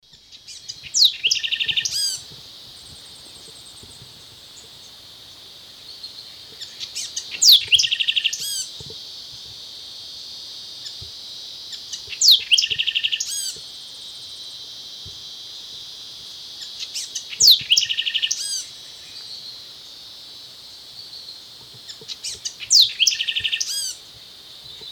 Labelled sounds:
House Wren (Troglodytes aedon)
- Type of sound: song
- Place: Reserva El Jaguar, Jinotega, Nicaragua
- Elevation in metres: 1300
- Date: 2011-03-31